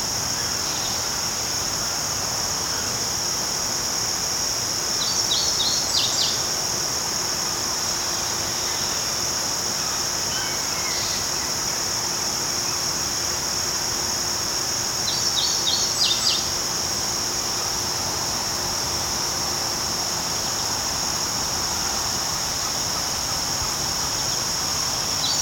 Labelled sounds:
Indigo Bunting (Passerina cyanea)
- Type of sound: subsong